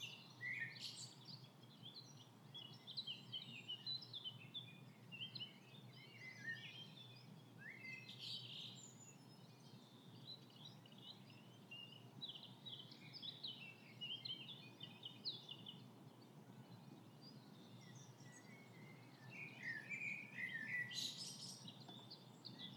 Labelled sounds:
Common Blackbird (Turdus merula)
- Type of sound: song